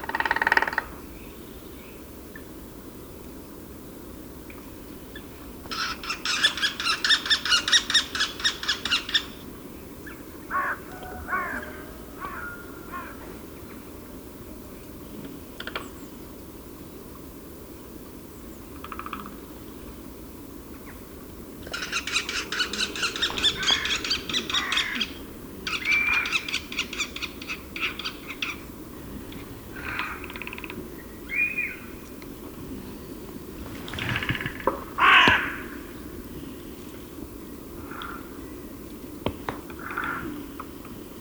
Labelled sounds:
Lesser Spotted Woodpecker (Dryobates minor)